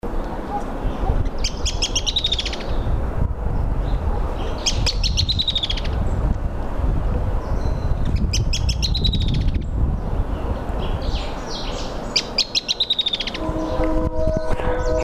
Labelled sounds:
Creamy-crested Spinetail (Cranioleuca albicapilla)
- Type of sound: song
- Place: Cusco city, Peru
- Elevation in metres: 3300
- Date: 2011-11-14 10:00